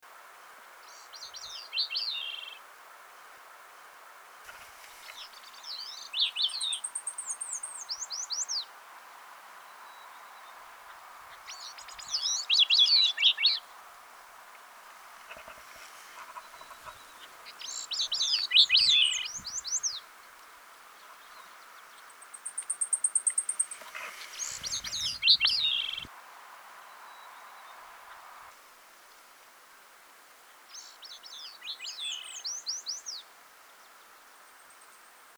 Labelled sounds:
Grey-cheeked Thrush (Catharus minimus)
- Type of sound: song
- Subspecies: aliciae
- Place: Glenn Highway near Eureka Roadhouse (near Palmer), Matanuska-Susitna, Alaska, United States
- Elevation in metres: 950
- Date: 2015-06-10 08:55